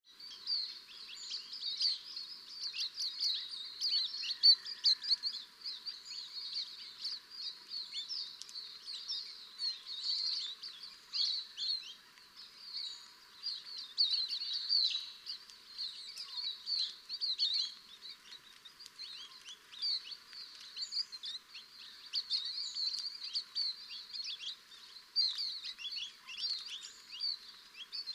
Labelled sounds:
Green-backed White-eye (Zosterops xanthochroa)
- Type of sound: call
- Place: Les Grandes Fongeres, Farino, New Caledonia, France
- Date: 2009-07-04
- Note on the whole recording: call from a flock